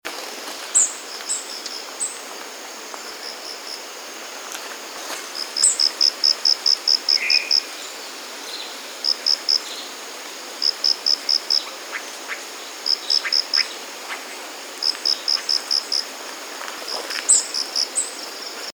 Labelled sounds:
Olive-backed Pipit (Anthus hodgsoni)
- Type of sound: flight call
- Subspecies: yunnanensis
- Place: Mishmi, nr Chidu (km10-12), Arunachal Pradesh, India
- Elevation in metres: 650
- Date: 2013-04-11 14:40
- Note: Six flight calls